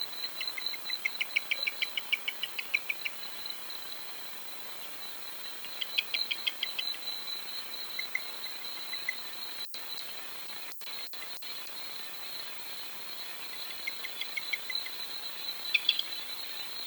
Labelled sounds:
Crested Honey Buzzard (Pernis ptilorhynchus)
- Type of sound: call
- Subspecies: orientalis
- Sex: female
- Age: adult
- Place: Northern Taiwan, Taiwan
- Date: 2021-07-07 08:22